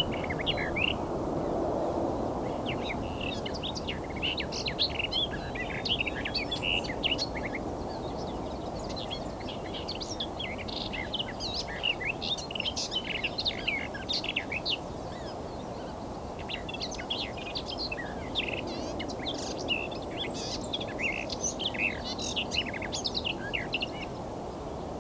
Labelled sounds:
Garden Warbler (Sylvia borin)
- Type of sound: song